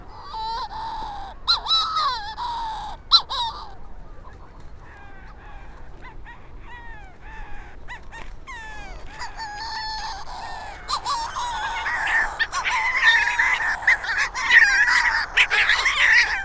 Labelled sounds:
Manx Shearwater (Puffinus puffinus)
- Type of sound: call, flight call
- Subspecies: puffinus
- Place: Marloes and St. Brides, Pembrokeshire, Wales, United Kingdom
- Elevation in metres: 20
- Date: 2016-05-17 23:29